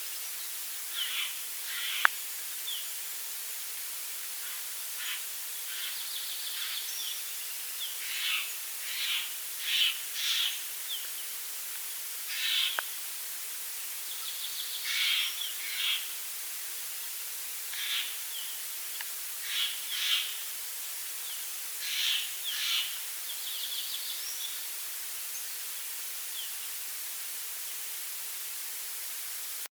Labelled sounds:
Steller's Jay (Cyanocitta stelleri)
- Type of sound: call